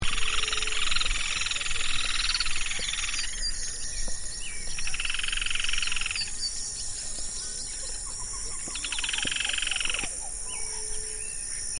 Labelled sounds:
Yellow-chinned Spinetail (Certhiaxis cinnamomeus)
- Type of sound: song
- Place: Reserva Ecológica de Guapi Açu (REGUA), RJ, Brazil
- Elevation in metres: 30
- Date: 2011-12-03 10:46
- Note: Bursts of song from birds in the cattails. Recorded from footpaths that encircle the wetlands on the main lodge grounds